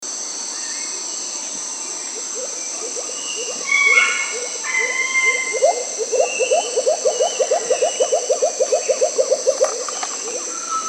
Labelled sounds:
Biak Scrubfowl (Megapodius geelvinkianus)
- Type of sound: call
- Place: Biak, Papua Barat (West Papua), Indonesia
- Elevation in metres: 120
- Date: 2013-07-16 08:58